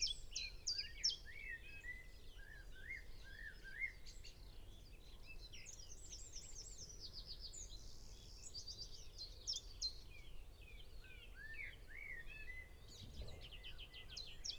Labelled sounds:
Common Chiffchaff (Phylloscopus collybita)
- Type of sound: song